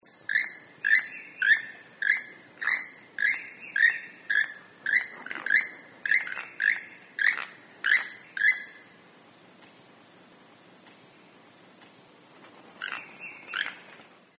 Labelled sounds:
Keel-billed Toucan (Ramphastos sulfuratus)
- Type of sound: song
- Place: Las Delicias, Nicaragua
- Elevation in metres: 0